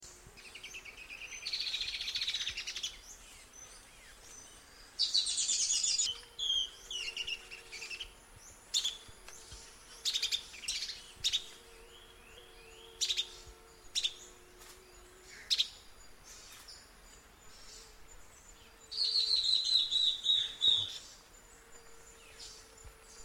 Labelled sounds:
Coiba Spinetail (Cranioleuca dissita)
- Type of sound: call
- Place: Coiba Island, Panama
- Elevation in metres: 50
- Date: 2010-06-19 9:00